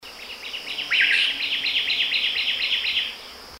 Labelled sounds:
Bangwa Forest Warbler (Bradypterus bangwaensis)
- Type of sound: song
- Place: Mount Oku, Bamenda Highlands, Cameroon
- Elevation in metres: 2250
- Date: 2012-04-05
- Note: Singing from dense undergrowth